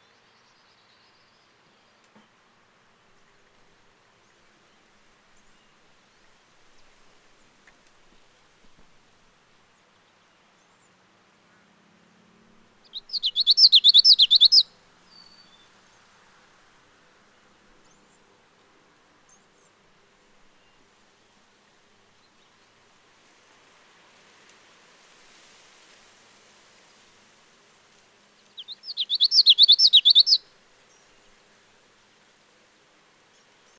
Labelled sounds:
Common Yellowthroat (Geothlypis trichas)
- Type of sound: song